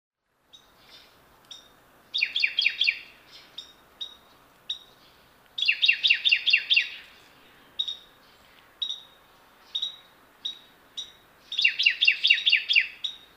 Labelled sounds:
Carolina Wren (Thryothorus ludovicianus)
- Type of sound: call, song
- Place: Estero Llano Grande SP, Weslaco, Hidalgo County, Texas, United States
- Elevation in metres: 20
- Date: 2017-12-17 07:01